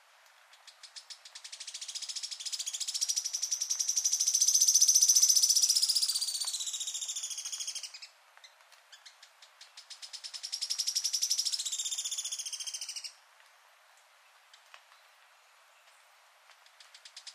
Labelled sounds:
Sharp-tailed Streamcreeper (Lochmias nematura)
- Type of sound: song